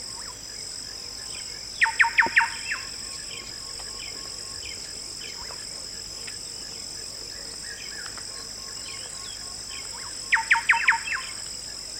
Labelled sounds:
Papyrus Gonolek (Laniarius mufumbiri)
- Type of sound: song
- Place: Queen Elizabeth National Park, Bushenyi, Western Region, Uganda
- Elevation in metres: 950
- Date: 2013-02-24 08:00